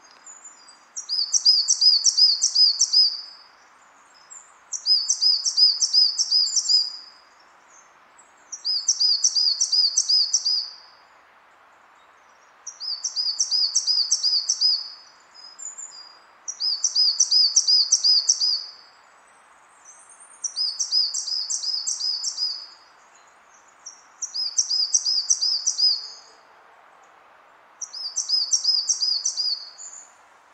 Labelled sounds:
Coal Tit (Periparus ater)
- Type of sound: song